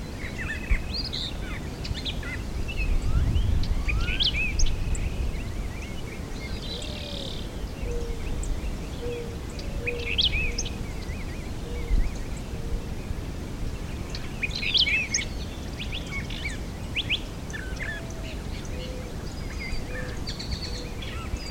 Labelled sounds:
White-eyed Vireo (Vireo griseus)
- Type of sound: song